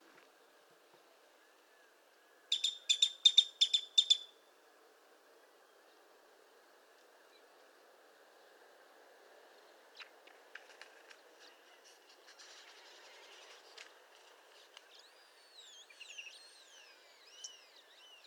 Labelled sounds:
Great-tailed Grackle (Quiscalus mexicanus)
- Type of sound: song
- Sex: male
- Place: Unión Hidalgo, Juchitán de Zaragoza, Oaxaca, Mexico
- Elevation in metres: 10
- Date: 2021-02-18 07:30